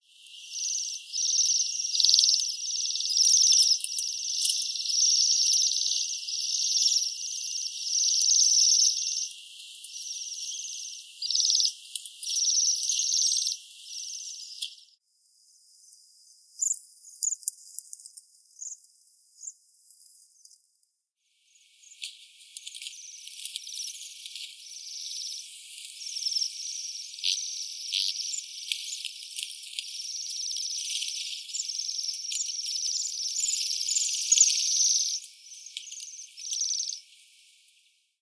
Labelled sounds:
Bohemian Waxwing (Bombycilla garrulus)
- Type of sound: call
- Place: Heide-Ruesdorf, Dithmarschen, Schleswig-Holstein, Germany
- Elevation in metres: 7
- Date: 2013-02-11 11:35
- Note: From a group of 20 specimens feeding wild rose hips in my garden. Traffic noise filtered out. The last calls where immediately before the flock flew away